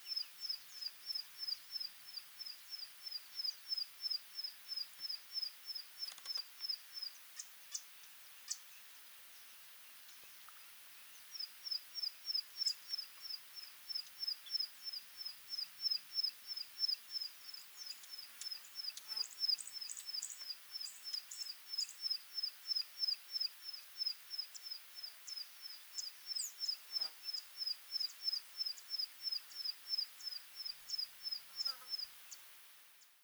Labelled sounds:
River Prinia (Prinia fluviatilis)
- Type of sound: song